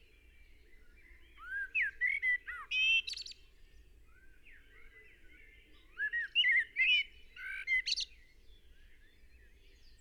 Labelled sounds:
Common Blackbird (Turdus merula)
- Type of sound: song